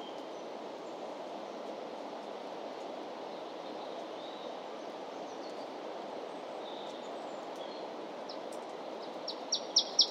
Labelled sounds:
Iberian Chiffchaff (Phylloscopus ibericus)
- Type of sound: song